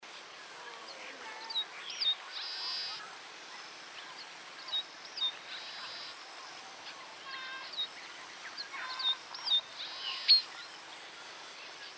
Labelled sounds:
Red-breasted Blackbird (Leistes militaris)
- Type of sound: song,call,subsong
- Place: Igarapé Santa Rosa, Santa Rosa do Purus, Acre, Brazil
- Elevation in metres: 200
- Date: 2008-08-07 17:20
- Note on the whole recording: DCB 630-6, song in flight display, and at 5:19 subsong perched